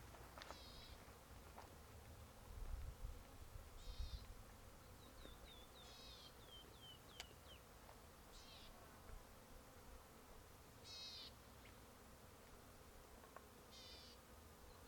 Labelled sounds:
Black-tailed Gnatcatcher (Polioptila melanura)
- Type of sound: call
- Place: Chino Canyon, Santa Rita Mnts., Arizona, United States
- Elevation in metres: 1100
- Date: 2016-04-27 09:35
- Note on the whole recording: Calling from thick scrub in arid terrain